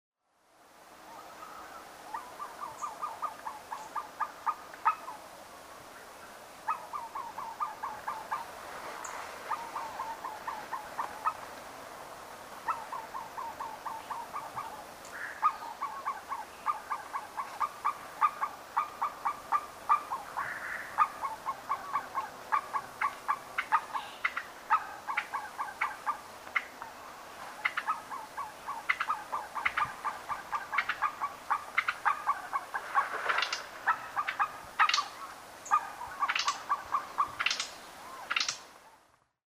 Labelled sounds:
Band-tailed Guan (Penelope argyrotis)
- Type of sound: Call
- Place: Chamicero del Perijá Proaves Reserve, Cesar, Colombia
- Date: 2021-11-11 16:00